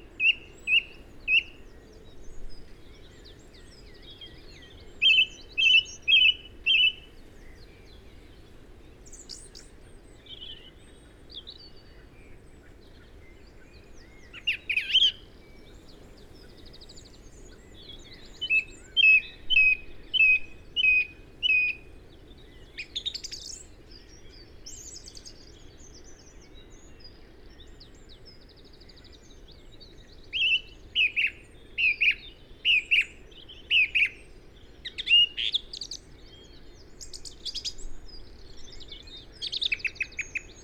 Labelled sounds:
Song Thrush (Turdus philomelos)
- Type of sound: song